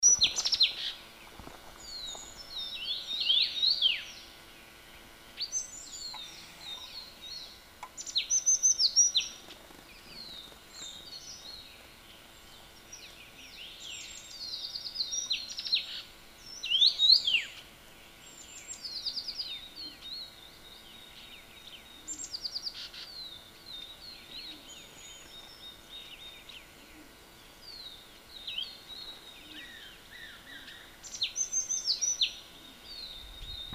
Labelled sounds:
Yellow Tit (Machlolophus holsti)
- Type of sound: song
- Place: Dasyeushan Forest Reserve, Taiwan
- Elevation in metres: 1900
- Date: 2009-04-24 07:00